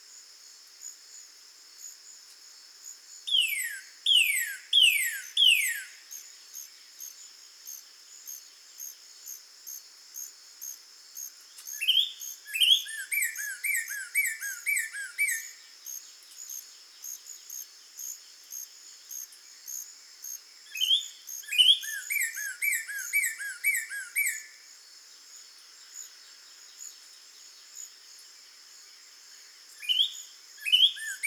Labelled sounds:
Northern Cardinal (Cardinalis cardinalis)